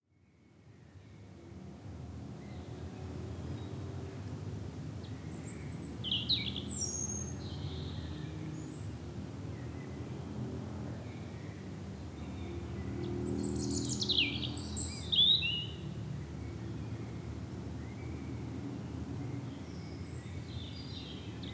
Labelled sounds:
European Robin (Erithacus rubecula)
- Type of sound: song
- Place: Naturpark Stromberg-Heuchelberg, Baden-Württemberg, Germany
- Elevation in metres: 400
- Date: 2020-04-11 15:28